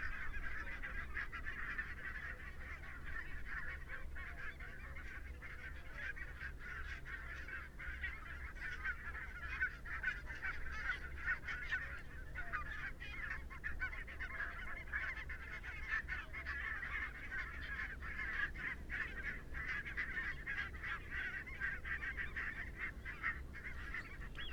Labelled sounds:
Barnacle Goose (Branta leucopsis)